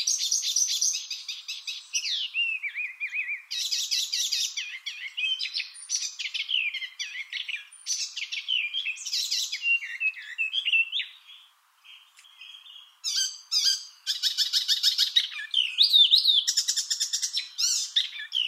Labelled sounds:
Icterine Warbler (Hippolais icterina)
- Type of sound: song